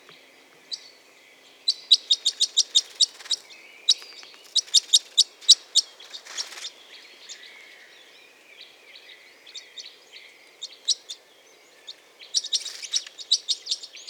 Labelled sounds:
Red Crossbill (Loxia curvirostra)
- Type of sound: flight call
- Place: Bellefontaine, Jura, Bourgogne-Franche-Comté, France
- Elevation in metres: 1300
- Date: 2021-04-19 06:30